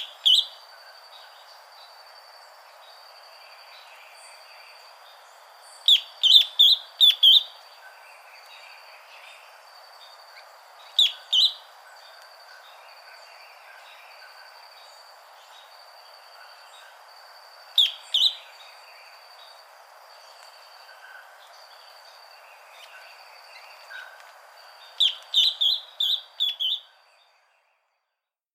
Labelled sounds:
Ferruginous Antbird (Drymophila ferruginea)
- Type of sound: song